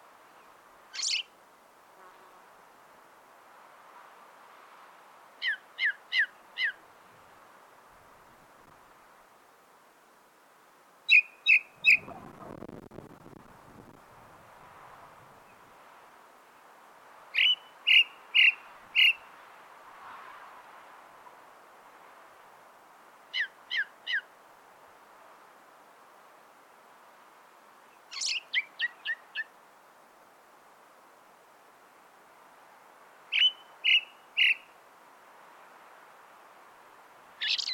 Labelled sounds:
Ring Ouzel (Turdus torquatus)
- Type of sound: song